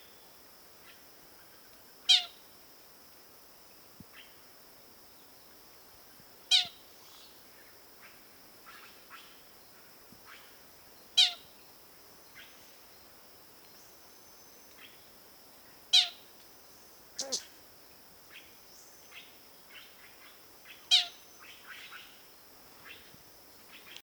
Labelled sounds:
Kinglet Manakin (Machaeropterus regulus)
- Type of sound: call